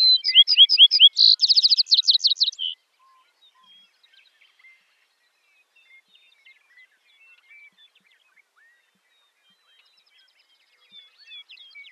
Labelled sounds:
Vesper Sparrow (Pooecetes gramineus)
- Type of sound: song